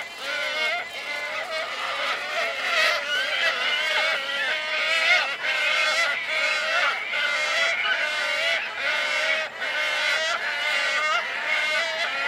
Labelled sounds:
Wood Stork (Mycteria americana)
- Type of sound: begging call